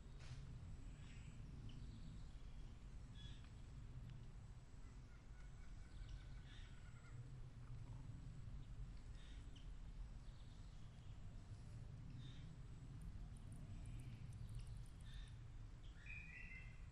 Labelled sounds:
Brown Tinamou (Crypturellus obsoletus)
- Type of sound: song